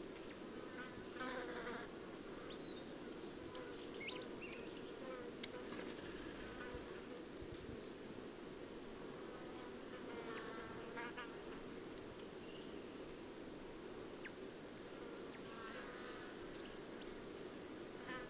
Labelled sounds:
Hazel Grouse (Tetrastes bonasia)